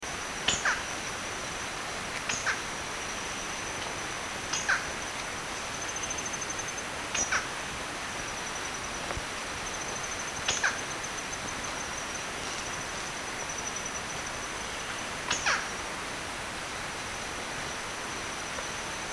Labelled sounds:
Robust Woodpecker (Campephilus robustus)
- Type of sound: call
- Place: Misiones; Parque Nacional Iguazu, Argentina
- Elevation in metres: 190
- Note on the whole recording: Previously published on AVoCet as AV7999. Certainty: 100%. ID determined by: seen. GPS: Google Earth